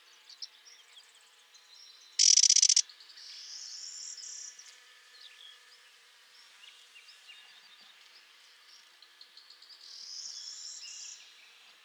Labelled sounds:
Spectacled Warbler (Curruca conspicillata)